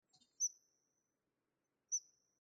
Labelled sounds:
Common Kingfisher (Alcedo atthis)
- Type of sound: call
- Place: Askersund Municipality, Örebro County, Sweden
- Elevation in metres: 90
- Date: 2021-12-04 13:00